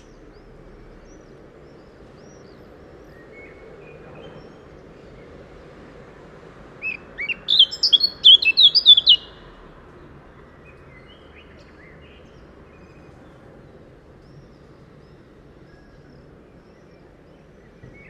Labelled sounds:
Eurasian Blackcap (Sylvia atricapilla)
- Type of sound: song